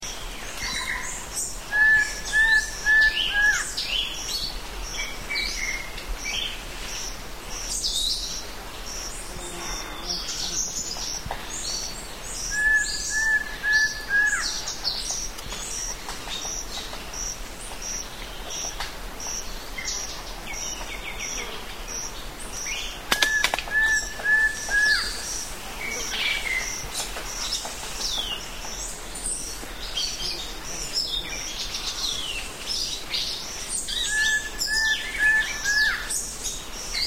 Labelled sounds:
Plain-winged Antshrike (Thamnophilus schistaceus)
- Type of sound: Song
- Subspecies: schistaceus
- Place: Andrew's Camp, Noel Kempff Mercado NP, Santa Cruz, Bolivia
- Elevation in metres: 200
- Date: 1994-03-06 10:00
- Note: In muddy and open forest